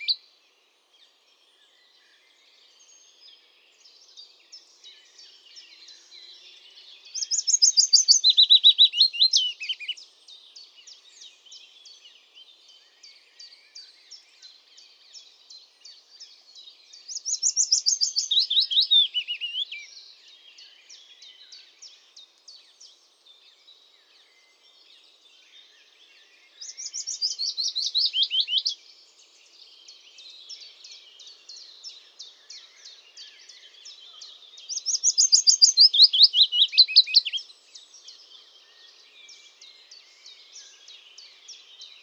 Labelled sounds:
Willow Warbler (Phylloscopus trochilus)
- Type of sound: song